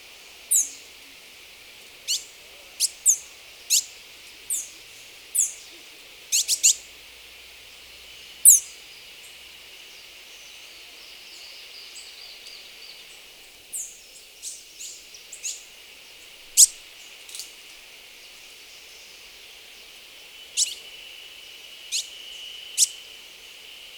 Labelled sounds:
Green-headed Tanager (Tangara seledon)